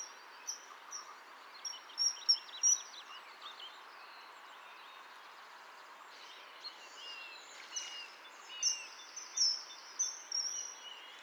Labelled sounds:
Common Kingfisher (Alcedo atthis)